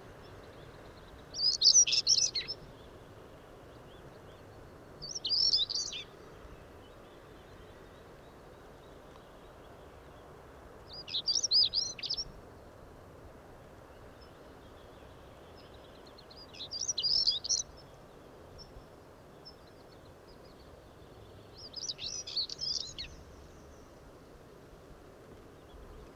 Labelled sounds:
European Stonechat (Saxicola rubicola)
- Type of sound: song